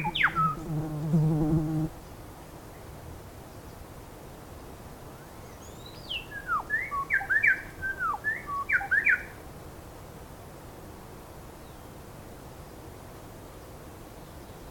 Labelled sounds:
Whiskered Wren (Pheugopedius mystacalis)